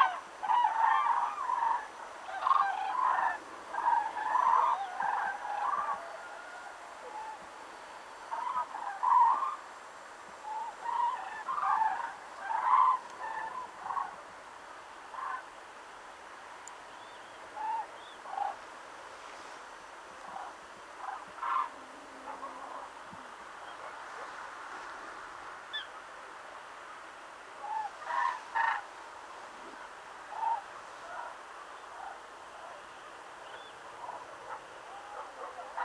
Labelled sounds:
Black-necked Crane (Grus nigricollis)